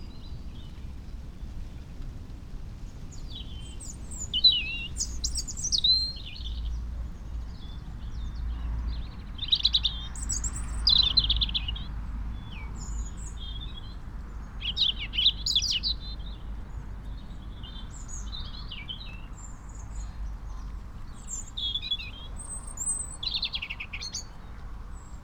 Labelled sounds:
European Robin (Erithacus rubecula)
- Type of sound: song